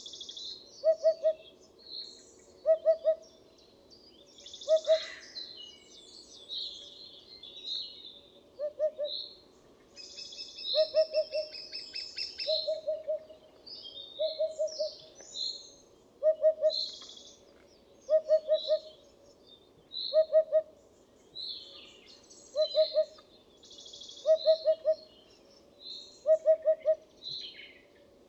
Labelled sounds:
Eurasian Hoopoe (Upupa epops)